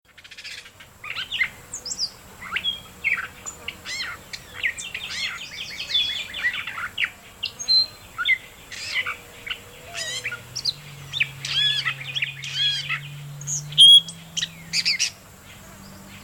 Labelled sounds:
Grey Catbird (Dumetella carolinensis)
- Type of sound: song
- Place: Ute Lake State Park, United States
- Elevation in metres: 1200
- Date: 2017-06-09 10:30
- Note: Territorial pair; male recorded. Female seen carrying nesting material